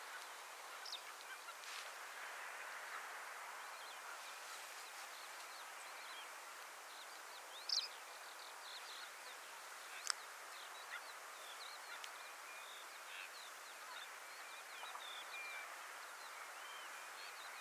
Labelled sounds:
Tawny Pipit (Anthus campestris)
- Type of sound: flight call
- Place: Arrondissement d'Istres (near Port-Saint-Louis-du-Rhône), Bouches-du-Rhone, Provence-Alpes-Côte d'Azur, France
- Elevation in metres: 0
- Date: 2022-04-17 09:00